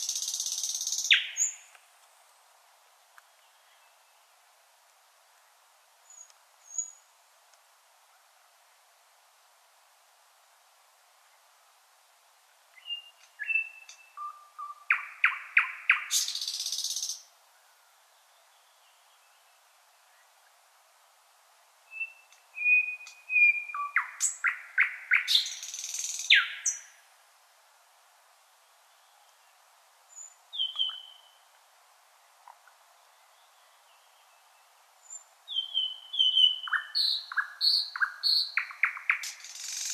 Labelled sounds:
Thrush Nightingale (Luscinia luscinia)
- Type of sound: song